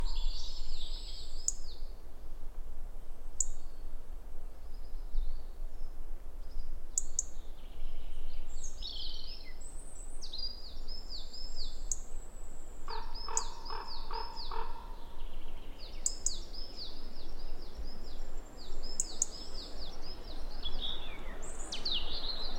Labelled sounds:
European Robin (Erithacus rubecula)
- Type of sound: alarm call
- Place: Gmina Bukowsko, sanocki, Województwo podkarpackie, Poland
- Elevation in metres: 700
- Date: 2018-04-24 11:00